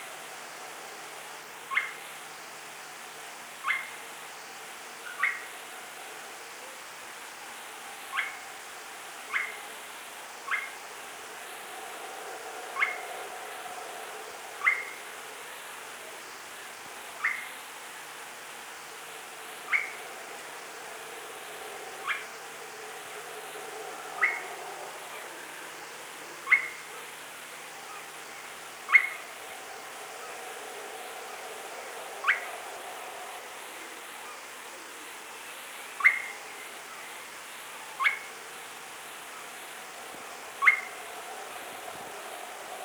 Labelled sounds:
Short-tailed Antthrush (Chamaeza campanisona)
- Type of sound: call